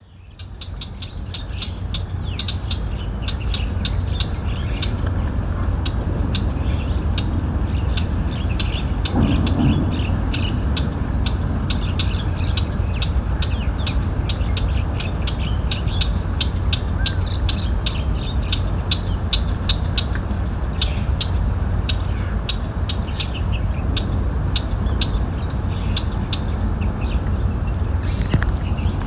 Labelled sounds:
Oriental Reed Warbler (Acrocephalus orientalis)
- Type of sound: call
- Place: Singapore
- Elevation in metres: 70
- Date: 2021-10-17 08:00